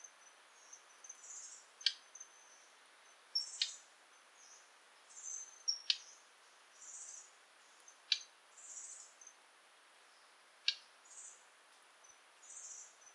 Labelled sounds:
Siberian Blue Robin (Larvivora cyane)
- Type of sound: call